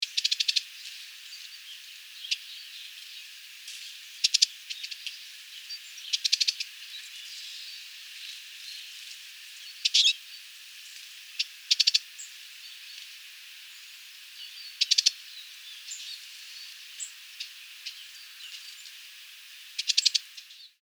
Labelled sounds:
Eurasian Siskin (Spinus spinus)
- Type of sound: call
- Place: Til-Châtel, Côte-d'Or, Bourgogne Franche-Comté, France
- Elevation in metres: 260
- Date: 2018-02-04 15:30